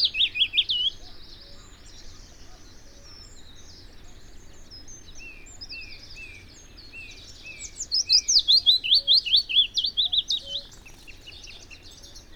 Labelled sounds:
Willow Warbler (Phylloscopus trochilus)
- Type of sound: song